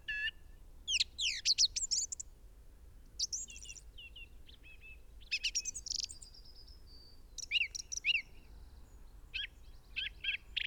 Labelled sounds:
Song Thrush (Turdus philomelos)
- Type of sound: song